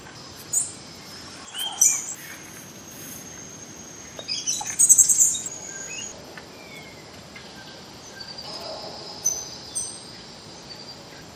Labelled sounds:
Flame-crested Tanager (Loriotus cristatus)
- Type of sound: song
- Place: Manaus, Amazonas, Brazil
- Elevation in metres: 110
- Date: 2019-07-30 9:04